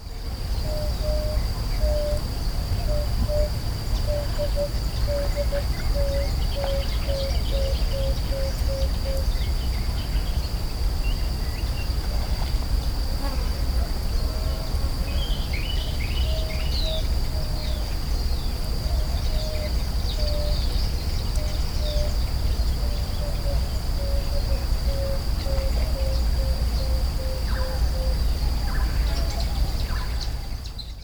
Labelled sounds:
Black-billed Wood Dove (Turtur abyssinicus)
- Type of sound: song
- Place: Forêt de Bängr-Weoogo, Ouagadougou, Burkina Faso
- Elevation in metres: 300
- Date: 2013-03-17 09:30